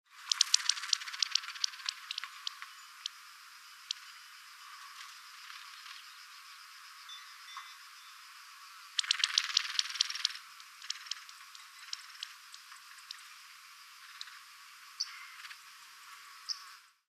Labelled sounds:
Corn Bunting (Emberiza calandra)
- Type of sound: call, flight call
- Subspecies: calandra
- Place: Pokrovnik, Općina Drniš, Šibensko-kninska županija, Croatia
- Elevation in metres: 260
- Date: 2022-08-26 17:00